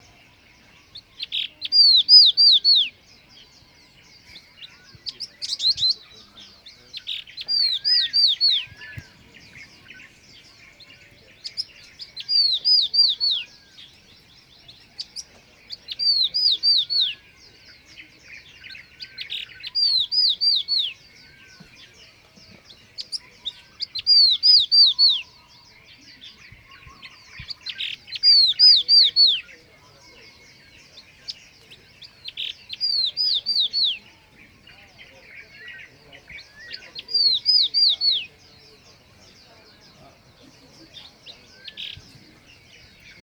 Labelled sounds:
Vinous-throated Parrotbill (Sinosuthora webbiana)
- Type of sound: song
- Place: Baguashan Hawk-platform, Changhua City, Changhua County, Taiwan Province, Taiwan
- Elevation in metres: 130
- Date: 2018-03-25 05:43
- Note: Tascam DR100 MKIII + Rode NTG 3. About 5m away. I used XC429522 as the template to playback and got this stronger song